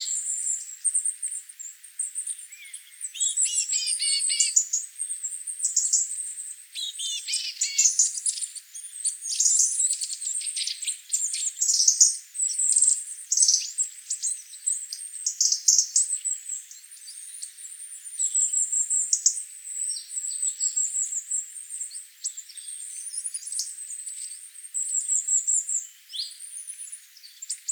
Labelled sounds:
Coal Tit (Periparus ater)
- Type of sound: call
- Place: Augsburg, Haunstetten-Ost, Siebentischwald, Germany
- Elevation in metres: 500
- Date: 2013-09-14 08:00
- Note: in mixed forest - birds moveing in a conifere